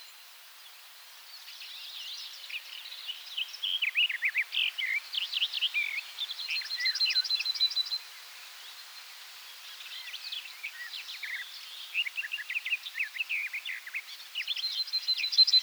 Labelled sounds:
Cirl Bunting (Emberiza cirlus)
- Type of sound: song